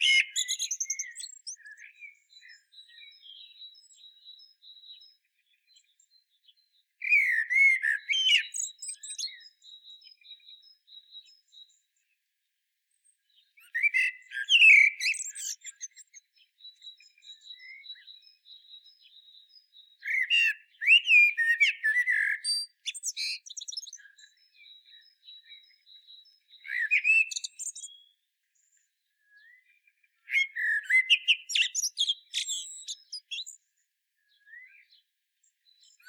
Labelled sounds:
Common Blackbird (Turdus merula)
- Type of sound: song